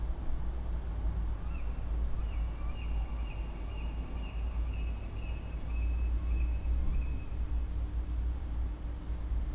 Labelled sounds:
Tawny Owl (Strix aluco)
- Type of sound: alarm call
- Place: Dresden, Dresden, Sachsen, Germany
- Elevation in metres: 110
- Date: 2018-06-28 02:08